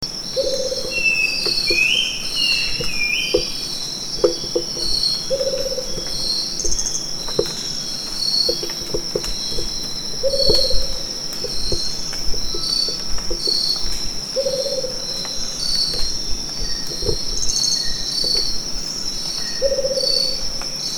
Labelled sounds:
Rufous-capped Motmot (Baryphthengus ruficapillus)
- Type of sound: song
- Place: RPPN Estação Veracel, Porto Seguro, Bahia, Brazil
- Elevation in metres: 90
- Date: 2015-08-22 05:30